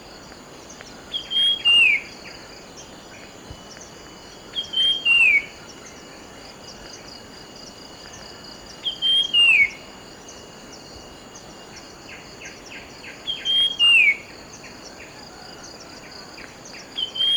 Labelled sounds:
Puff-throated Babbler (Pellorneum ruficeps)
- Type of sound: song